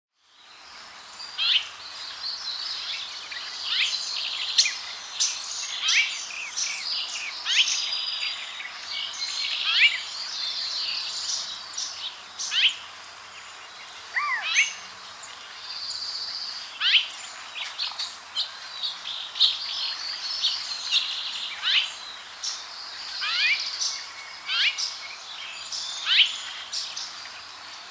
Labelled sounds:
House Finch (Haemorhous mexicanus)
- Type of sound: call
- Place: Hollenbeck Canyon Trail, Jamul, San Diego County, California, United States
- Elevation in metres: 240
- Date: 2012-03-21 10:54